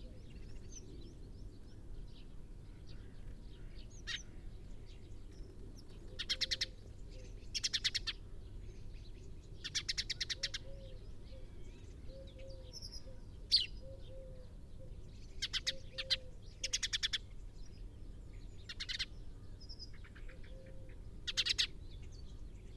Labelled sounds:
Eurasian Tree Sparrow (Passer montanus)
- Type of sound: call